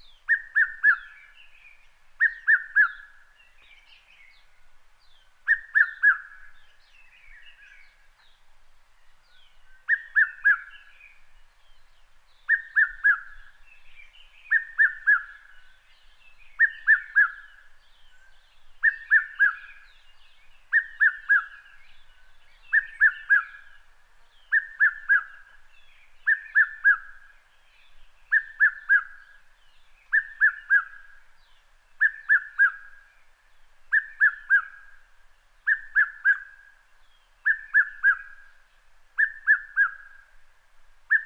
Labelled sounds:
Red-chested Cuckoo (Cuculus solitarius)
- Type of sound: song